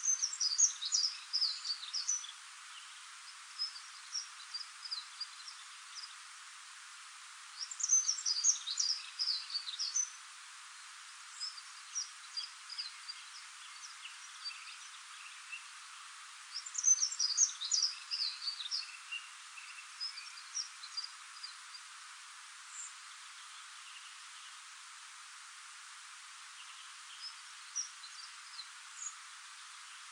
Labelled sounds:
Dunnock (Prunella modularis)
- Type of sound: song